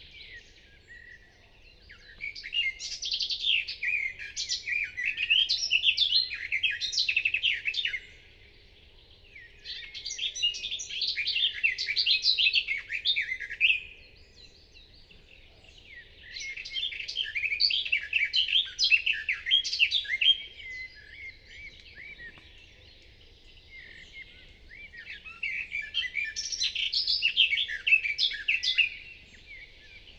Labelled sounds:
Garden Warbler (Sylvia borin)
- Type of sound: song